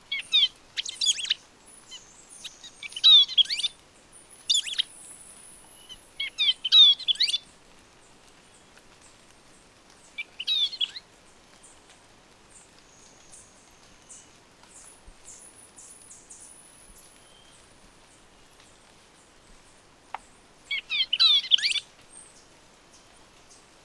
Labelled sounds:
Chestnut-breasted Chlorophonia (Chlorophonia pyrrhophrys)
- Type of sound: song